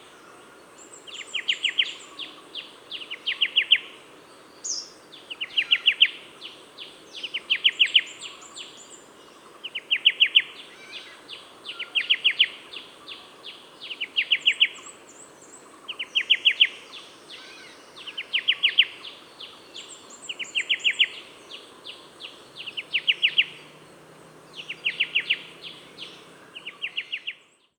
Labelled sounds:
Dalat Shrike-babbler (Pteruthius annamensis)
- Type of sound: song